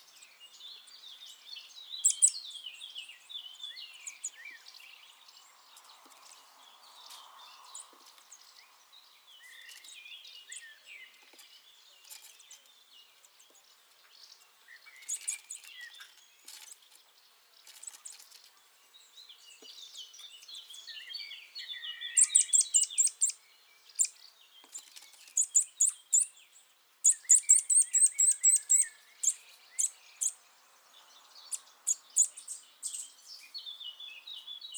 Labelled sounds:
Eurasian Nuthatch (Sitta europaea)
- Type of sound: begging call